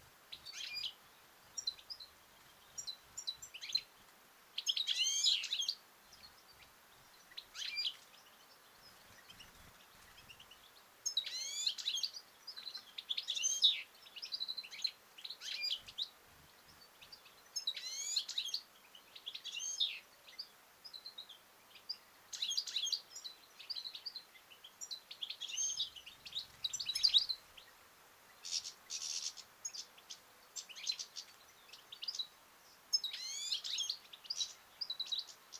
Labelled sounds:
European Goldfinch (Carduelis carduelis)